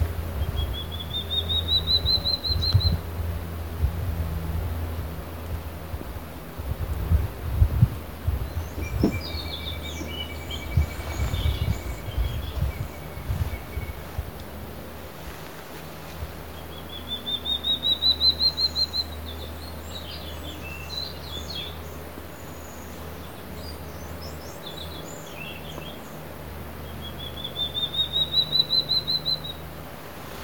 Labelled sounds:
Crescent-faced Antpitta (Grallaricula lineifrons)
- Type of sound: song
- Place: Road to Nevado del Ruiz, above Manizales, Caldas, C Andes, Colombia
- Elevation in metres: 3700
- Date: 2019-12-21 06:54